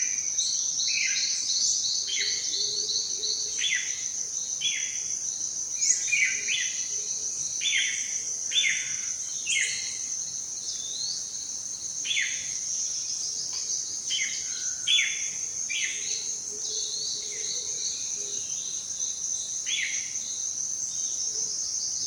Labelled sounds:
Scarlet-rumped Cacique (Cacicus microrhynchus)
- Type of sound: song